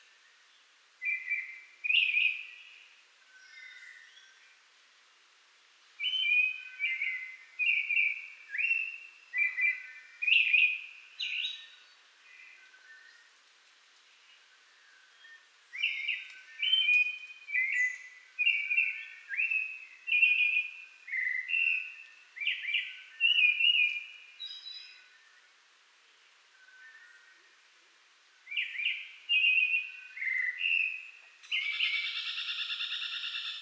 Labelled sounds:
White-throated Thrush (Turdus assimilis)
- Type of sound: song